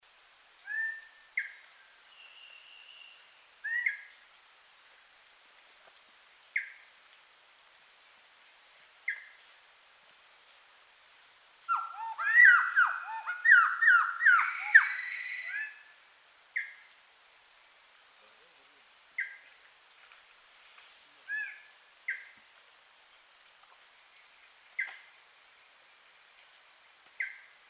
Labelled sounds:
Raggiana Bird-of-paradise (Paradisaea raggiana)
- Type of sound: call
- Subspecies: raggiana
- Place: Varirata National Park, Central Province, Papua New Guinea
- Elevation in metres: 850
- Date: 2007-06-20 16:47
- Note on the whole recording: Somewhat filtered for low noise (humans talking). Multiple birds in vicinity